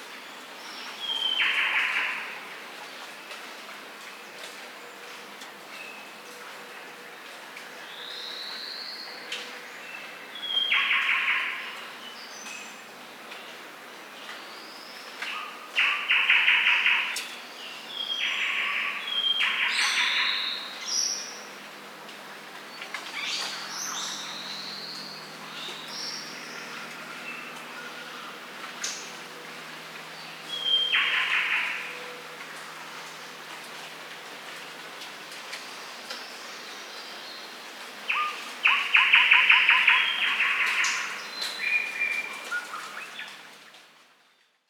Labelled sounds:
Bower's Shrikethrush (Colluricincla boweri)
- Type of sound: song